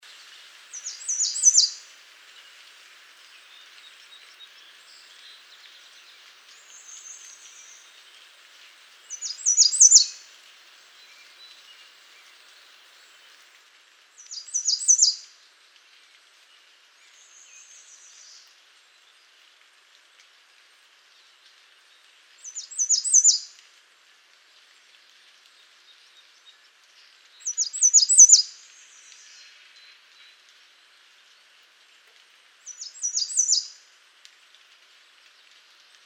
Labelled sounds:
American Redstart (Setophaga ruticilla)
- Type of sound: song
- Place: Stewart, British Columbia, Canada
- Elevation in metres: 20
- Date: 2014-06-23 09:14
- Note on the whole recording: song of a one-year-old male